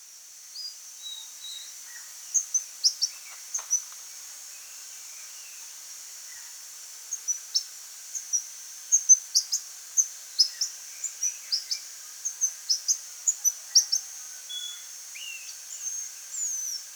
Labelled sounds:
Boulder Chat (Pinarornis plumosus)
- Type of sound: call
- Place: Christon Bank, Zimbabwe
- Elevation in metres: 1400
- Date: 2018-12-01 07:00
- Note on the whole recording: Call and presumed quiet sub-song from a bird (3 birds present at location)